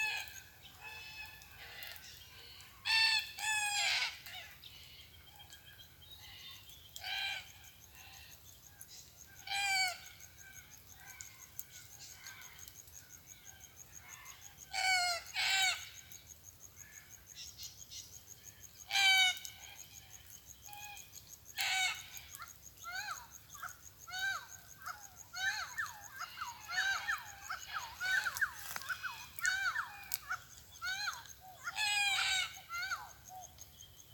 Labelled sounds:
Red-tailed Black Cockatoo (Calyptorhynchus banksii)
- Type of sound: call